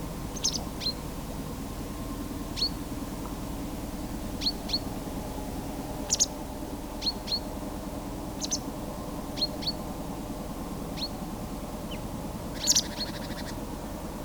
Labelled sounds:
White Wagtail (Motacilla alba)